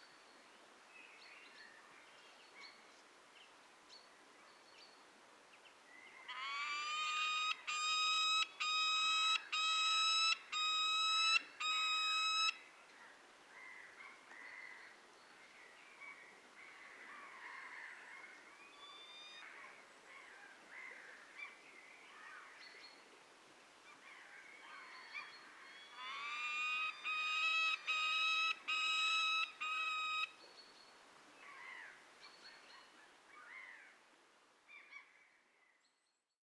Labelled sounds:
Peregrine Falcon (Falco peregrinus)
- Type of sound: alarm call